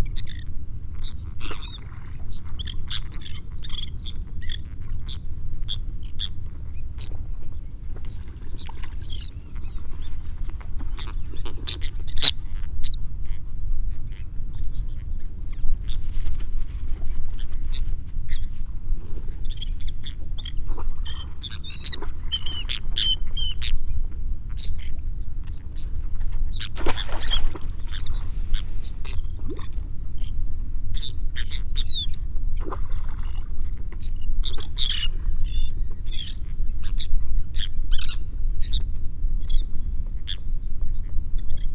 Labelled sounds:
Cabot's Tern (Thalasseus acuflavidus)
- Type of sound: flight call